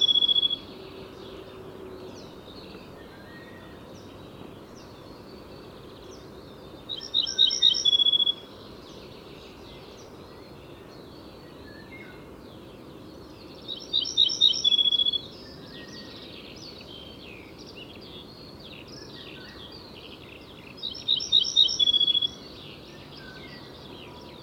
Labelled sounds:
Ortolan Bunting (Emberiza hortulana)
- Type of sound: song